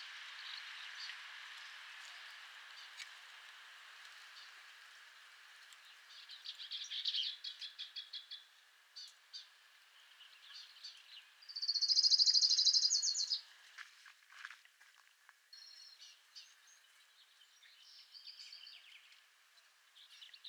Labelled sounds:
Lucy's Warbler (Leiothlypis luciae)
- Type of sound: song